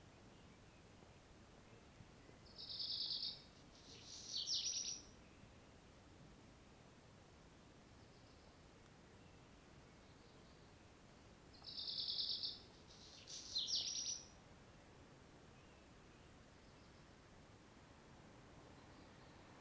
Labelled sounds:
Black Redstart (Phoenicurus ochruros)
- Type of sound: song
- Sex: male
- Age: adult
- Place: Gmina Krzemieniewo (near Bojanice), leszczyński, Wielkopolskie, Poland
- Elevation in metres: 100
- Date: 2021-05-01 20:00
- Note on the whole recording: Small old orchard at the edge of village. Recorder Zoom H1n. No edit. Pigs in the background